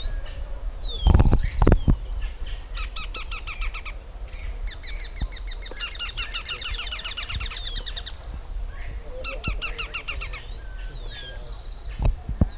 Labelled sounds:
Silvery-throated Spinetail (Synallaxis subpudica)